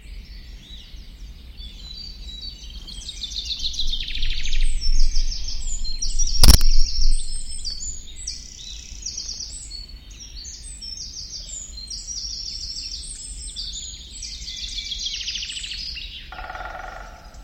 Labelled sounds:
Great Spotted Woodpecker (Dendrocopos major)